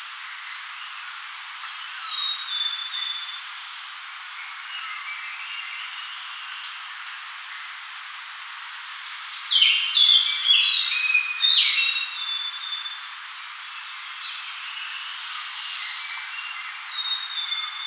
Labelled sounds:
Swynnerton's Robin (Swynnertonia swynnertoni)
- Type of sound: song